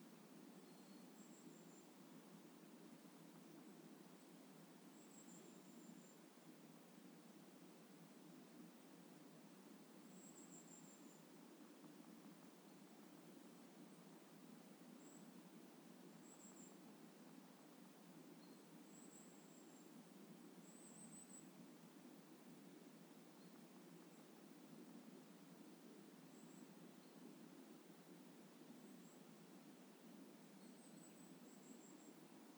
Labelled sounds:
Goldcrest (Regulus regulus)
- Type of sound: call